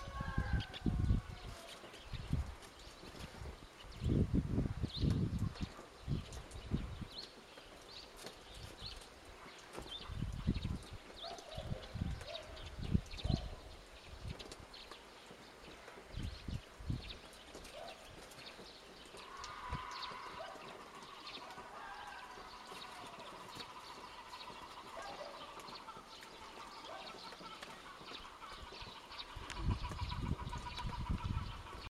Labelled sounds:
House Sparrow (Passer domesticus)